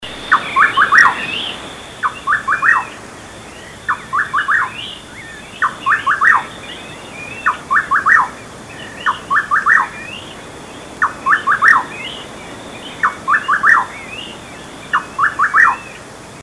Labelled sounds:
Rufous Nightjar (Antrostomus rufus)
- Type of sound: song
- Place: Usina Zillo Lorenzetti - Quatá, Sao Paulo State, Brazil
- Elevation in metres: 550
- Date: 2006-09-27 05:30